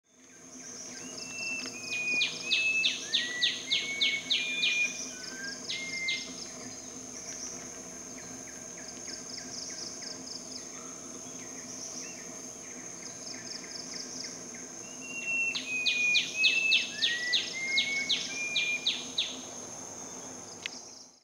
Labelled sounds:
Sooty-capped Babbler (Malacopteron affine)
- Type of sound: song
- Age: adult
- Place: Mersing (near Kahang), Johor, Malaysia
- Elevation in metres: 260
- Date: 2022-05-30 09:30